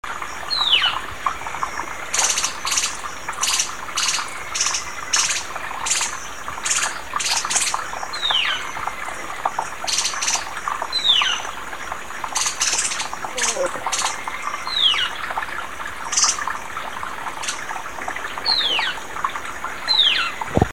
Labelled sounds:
Spot-winged Antbird (Myrmelastes leucostigma)
- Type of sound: alarm call
- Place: Clandestine Chacra I, Cord. Vaquero, San Martin, Peru
- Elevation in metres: 1000
- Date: 2005-08-02
- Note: score for whistle